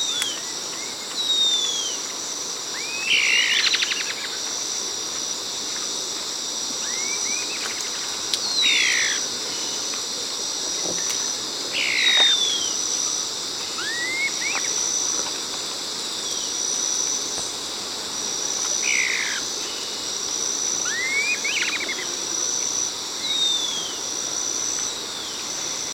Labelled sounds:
White-plumed Antbird (Pithys albifrons)
- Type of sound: two different call types